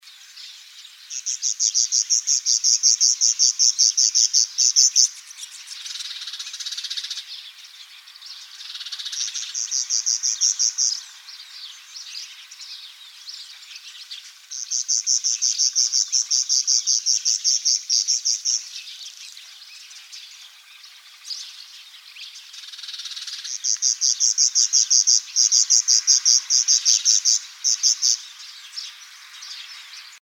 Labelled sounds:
Cyprus Wheatear (Oenanthe cypriaca)
- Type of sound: song
- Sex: male
- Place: Pissouri, Limassol, Cyprus
- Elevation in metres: 30
- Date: 2022-04-20 08:00